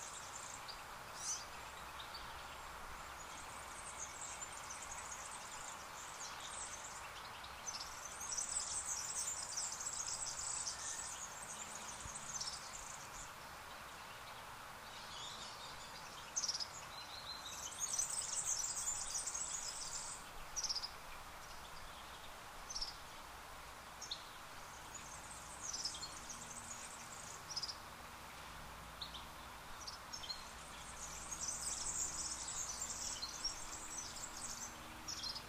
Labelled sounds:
European Serin (Serinus serinus)